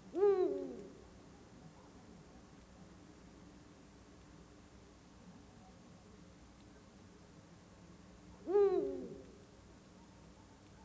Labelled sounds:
Eurasian Eagle-Owl (Bubo bubo)
- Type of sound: song